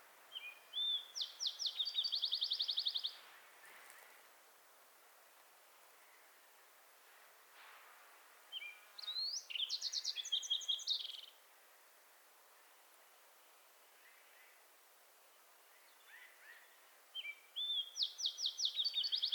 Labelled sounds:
Thick-billed Fox Sparrow (Passerella megarhyncha)
- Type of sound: song